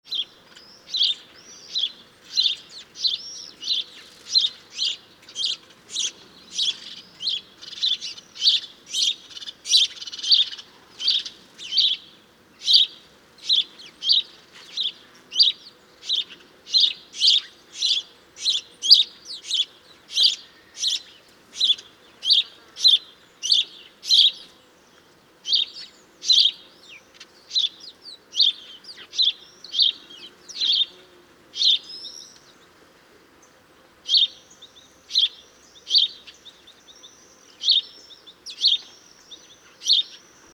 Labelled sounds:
House Sparrow (Passer domesticus)
- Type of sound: call
- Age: juvenile
- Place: Hornborgarsjön, Västergötland, Sweden
- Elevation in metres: 120
- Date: 2011-07-27 08:29
- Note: Call from a flock of juvenil and adult birds